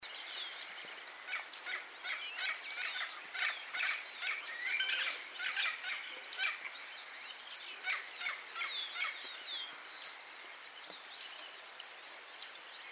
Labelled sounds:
Orange-browed Hemispingus (Kleinothraupis calophrys)
- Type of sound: song
- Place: near Chuspipata, La Paz, Bolivia
- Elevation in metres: 2900
- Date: 2012-09-21 06:30
- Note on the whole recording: Natural dawn song from a bird singing from inside dense Chusqea-covered trees downslope from road. After recording, playback brought the bird into view